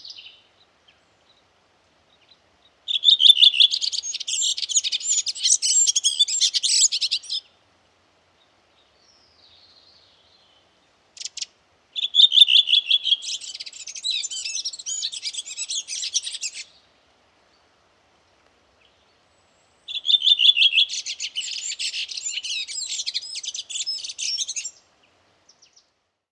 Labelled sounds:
Redwing (Turdus iliacus)
- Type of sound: song